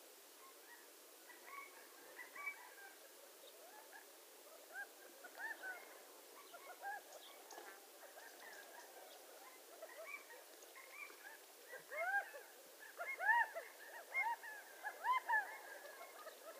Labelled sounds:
California Quail (Callipepla californica)